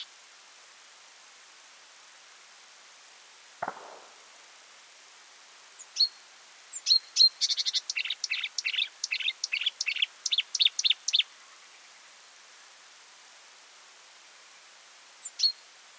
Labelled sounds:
Marsh Warbler (Acrocephalus palustris)
- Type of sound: song